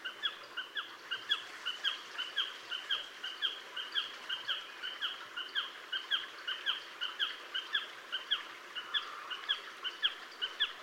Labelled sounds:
Magellanic Tapaculo (Scytalopus magellanicus)
- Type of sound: song